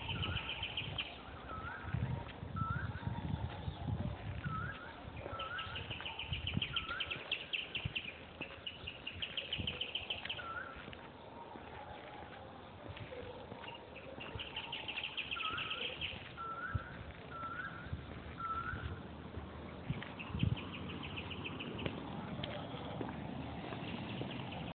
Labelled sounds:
Short-tailed Nighthawk (Lurocalis semitorquatus)